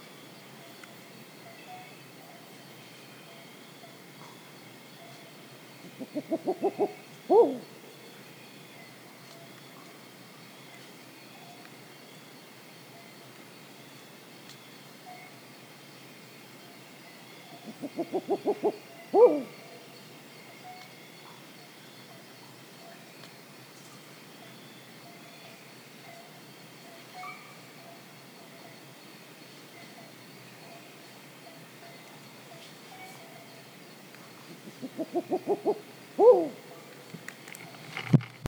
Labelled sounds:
Black-banded Owl (Strix huhula)
- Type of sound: song